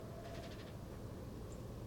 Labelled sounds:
Song Thrush (Turdus philomelos)
- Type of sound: flight call, nocturnal flight call, wing be
- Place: Arrondissement de Caen (near Feuguerolles-Bully), Calvados, Normandie, France
- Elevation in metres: 60
- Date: 2021-09-22 04:16